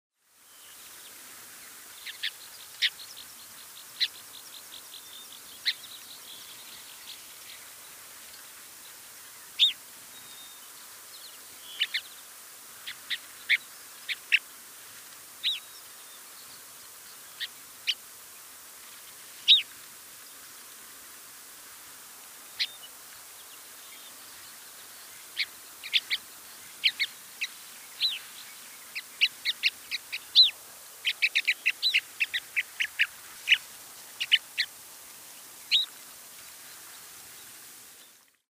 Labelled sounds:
Black Rosy Finch (Leucosticte atrata)
- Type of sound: call, flight call
- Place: Beartooth Pass area, Carbon County, Montana, United States
- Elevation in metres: 3100
- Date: 2015-06-03 08:59
- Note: on ground, then flight at end faint American (Buff-bellied) Pipit and White-crowned Sparrow singing in background alpine tundra